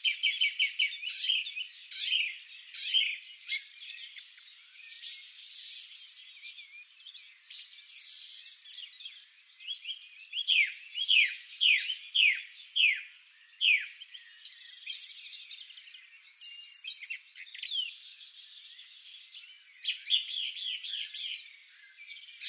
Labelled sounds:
Song Thrush (Turdus philomelos)
- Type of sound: song